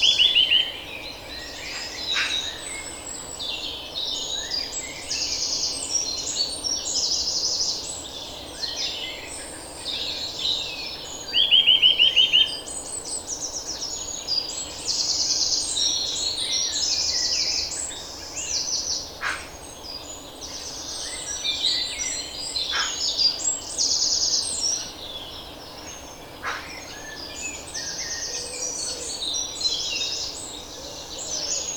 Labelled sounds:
Eurasian Nuthatch (Sitta europaea)
- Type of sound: call